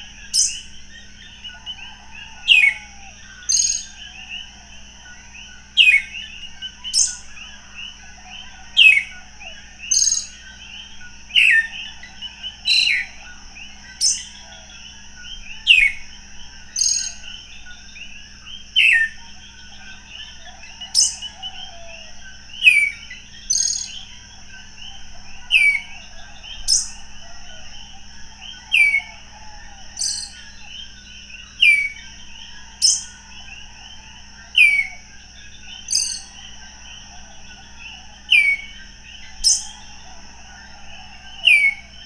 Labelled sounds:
Red-legged Thrush (Turdus plumbeus)
- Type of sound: song